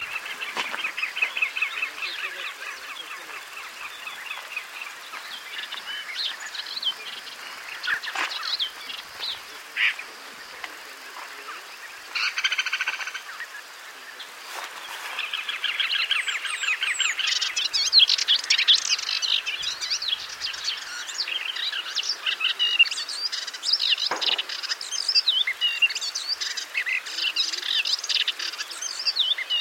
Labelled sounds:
Great Spotted Cuckoo (Clamator glandarius)
- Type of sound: call
- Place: Lespignan, France
- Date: 2012-05-27 11:20